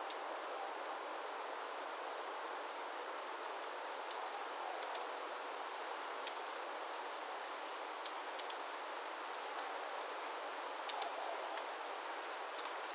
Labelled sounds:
Long-tailed Tit (Aegithalos caudatus)
- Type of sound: call